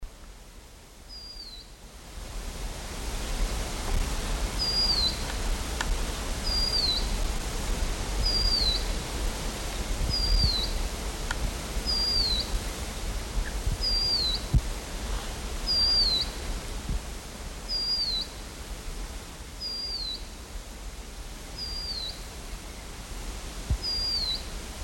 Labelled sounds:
Band-winged Nightjar (Systellura longirostris)
- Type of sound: song
- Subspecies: ruficervix
- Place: Finca La Carbonera (canon del rio Toche), Tolima, Colombia
- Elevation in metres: 2900
- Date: 1998-12-28 19:03